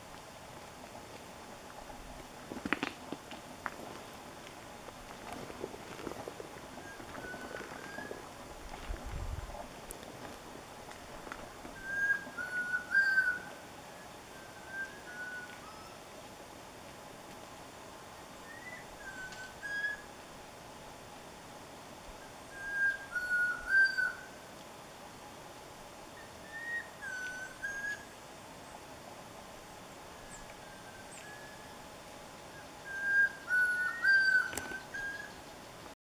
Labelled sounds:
Chestnut-crowned Antpitta (Grallaria ruficapilla)
- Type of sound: song